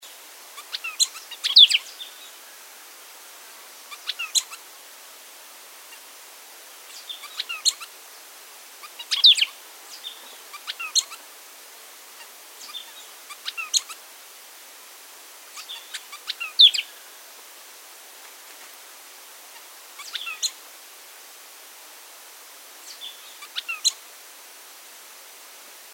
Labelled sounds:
Chestnut-breasted Chlorophonia (Chlorophonia pyrrhophrys)
- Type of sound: call
- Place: Tandayapa Valley, Pichincha, Ecuador
- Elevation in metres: 1930
- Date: 2000-12-07 09:30
- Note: Calls from male, female calling in background